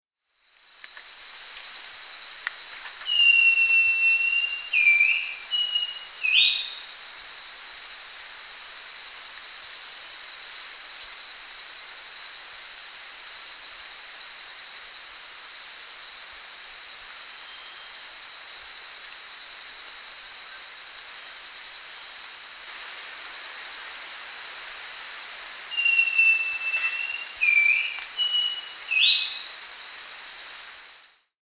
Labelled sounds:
Brown-winged Schiffornis (Schiffornis turdina)
- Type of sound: song
- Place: Reserva Natural Palmarí, Río Javarí, Amazonas, Brazil
- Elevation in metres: 50
- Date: 2010-08-05 10:00